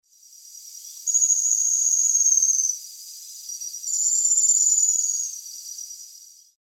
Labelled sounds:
White-barred Piculet (Picumnus cirratus)
- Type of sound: call
- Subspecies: thamnophiloides
- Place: Rio Carapari (alrededores al dique Itiyuro), Tartagal, Salta, Argentina
- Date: 2005-09-30